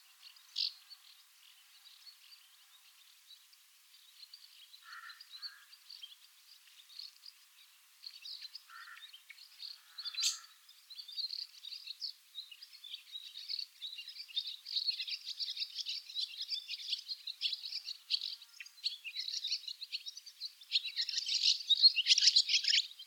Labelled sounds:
Common House Martin (Delichon urbicum)
- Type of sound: song